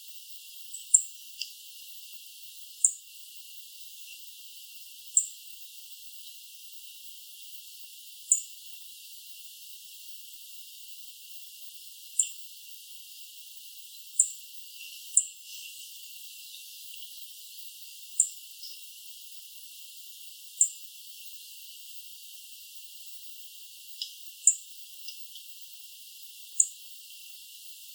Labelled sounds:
Song Thrush (Turdus philomelos)
- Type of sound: call